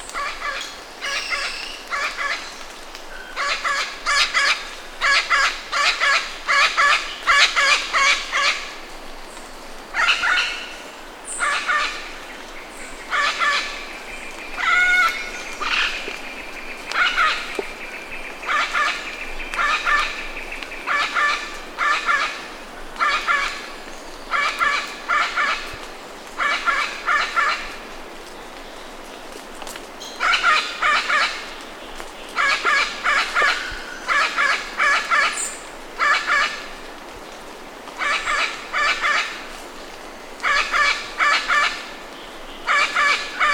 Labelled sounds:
Vinaceous-breasted Amazon (Amazona vinacea)
- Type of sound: canto em voo